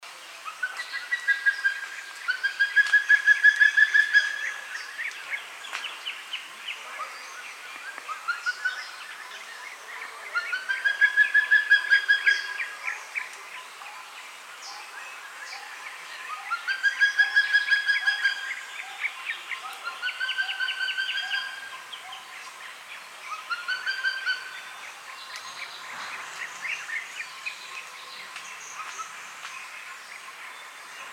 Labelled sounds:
Crowned Eagle (Stephanoaetus coronatus)
- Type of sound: call
- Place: Rondo Retreat garden and nearby trail system, Kakamega Forest, Kakamega County, Kenya
- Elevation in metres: 1600
- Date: 2018-11-22 12:27